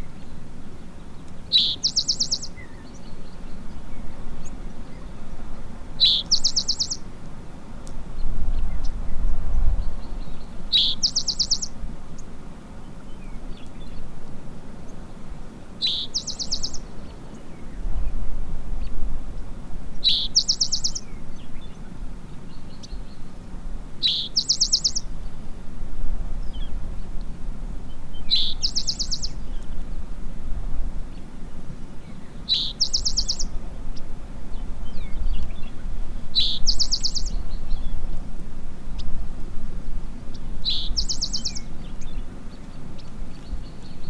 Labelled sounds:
Spotted Towhee (Pipilo maculatus)
- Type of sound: song